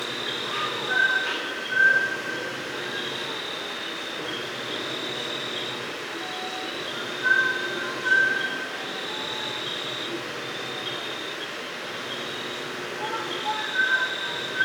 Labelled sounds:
Mountain Scops Owl (Otus spilocephalus)
- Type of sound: song
- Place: Nuannuan, Taiwan
- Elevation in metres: 120
- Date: 2020-03-22 01:00
- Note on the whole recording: Owl duet